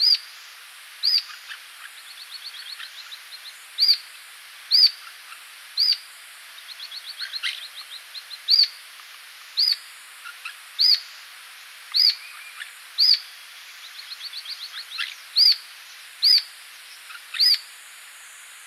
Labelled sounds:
Rough-legged Tyrannulet (Phyllomyias burmeisteri)